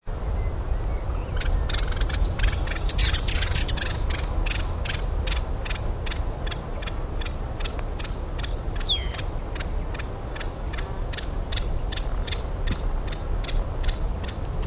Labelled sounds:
Barbary Partridge (Alectoris barbara)
- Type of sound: alarm call
- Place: Cap Blanc, Bizerte Nord, Gouvernorat de Bizerte, Tunisia
- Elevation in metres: 150
- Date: 2022-04-03 12:03
- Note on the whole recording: Bird not seen, ID probably ok but still tentative. In same area with coastal shrubs, the day before I saw two BPs